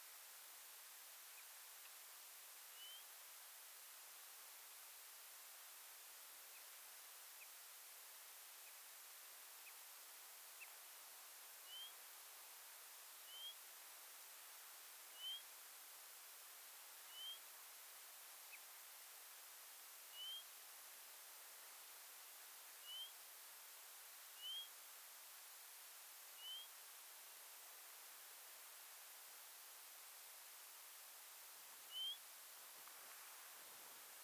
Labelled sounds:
Bar-tailed Lark (Ammomanes cinctura)
- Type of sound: call
- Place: Aousserd road, Western Sahara, Morocco
- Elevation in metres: 200
- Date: 2023-12-30 10:30
- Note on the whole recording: Calls from a bird feeding on the ground